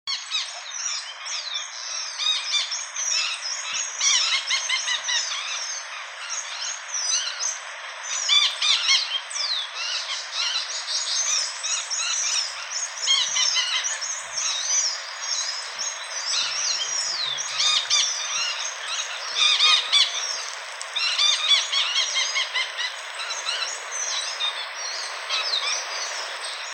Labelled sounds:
Fuertes's Parrot (Hapalopsittaca fuertesi)
- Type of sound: song
- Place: Vereda cortaderal santa Rosa de Cabal Risaralda, Colombia
- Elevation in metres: 3130